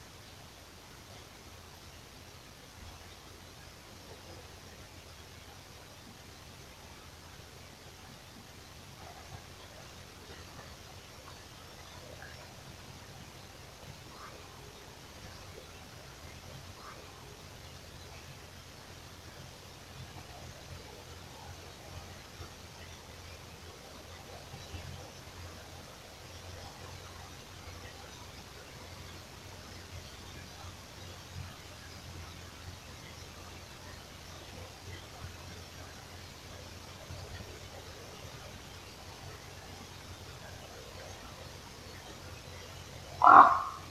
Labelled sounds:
Northern Raven (Corvus corax)